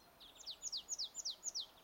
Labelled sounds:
Marsh Tit (Poecile palustris)
- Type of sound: song
- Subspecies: palustris
- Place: Gampelen, Erlach, Bern, Switzerland
- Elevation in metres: 440
- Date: 2017-02-18 11:30